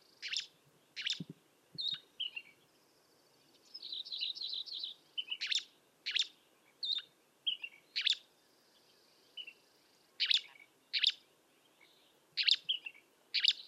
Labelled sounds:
Black-throated Grey Warbler (Setophaga nigrescens)
- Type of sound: dawn song